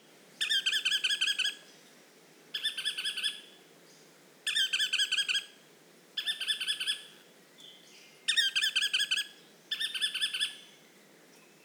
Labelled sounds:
White-eyed Foliage-gleaner (Automolus leucophthalmus)
- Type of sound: song
- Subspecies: leucophthalmus
- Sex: male
- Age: adult
- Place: Iguaí, Bahia, Brazil
- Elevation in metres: 900
- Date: 2020-10-16 8:00